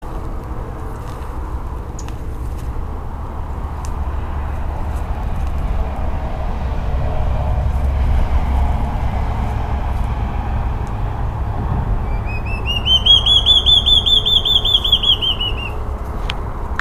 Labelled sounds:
Large-tailed Antshrike (Mackenziaena leachii)
- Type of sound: song
- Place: Arroio Pelotas, Pelotas, Rio Grande do Sul, Brazil
- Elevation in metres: 20
- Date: 2019-08-22 11:30